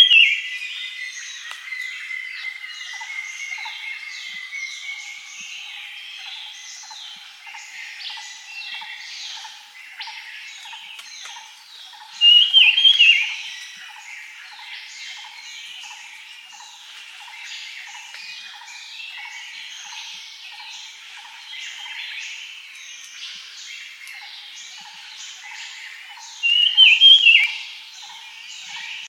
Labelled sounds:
Rufous-throated Fulvetta (Schoeniparus rufogularis)
- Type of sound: song